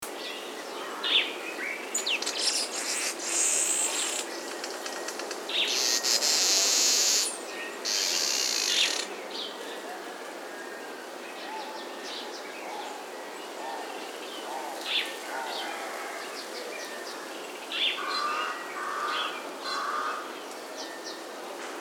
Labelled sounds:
Southern Masked Weaver (Ploceus velatus)
- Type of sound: call, song
- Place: Lilongwe, Central Region, Area 3, Malawi
- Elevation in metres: 1100
- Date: 2015-11-25 05:14